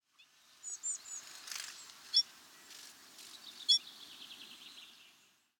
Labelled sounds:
Corsican Finch (Carduelis corsicana)
- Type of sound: call, flight call
- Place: Arrondissement de Corte (near Albertacce), Haute-Corse, Corse, France
- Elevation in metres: 1400
- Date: 2021-06-26 18:00